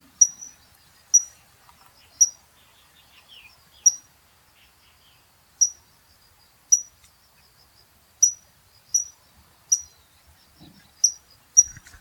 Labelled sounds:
Pale-legged Leaf Warbler (Phylloscopus tenellipes)
- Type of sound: call
- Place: Happy Island, Hebei, China
- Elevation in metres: 2
- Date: 2010-09-26